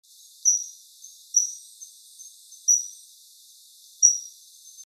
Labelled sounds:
Pale-legged Leaf Warbler (Phylloscopus tenellipes)
- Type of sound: call
- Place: Khao Din Sor, Chumphon province, Thailand
- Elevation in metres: 200
- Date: 2016-10-24 07:00